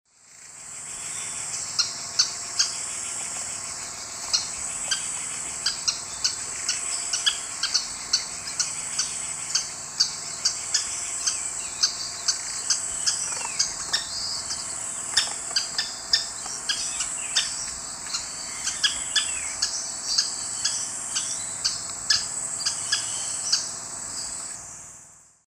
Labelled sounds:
Grey-capped Flycatcher (Myiozetetes granadensis)
- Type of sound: call
- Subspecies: obscurior
- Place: Sucumbíos: 'La Selva Jungle Lodge', n bank Río Napo, Ecuador
- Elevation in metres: 220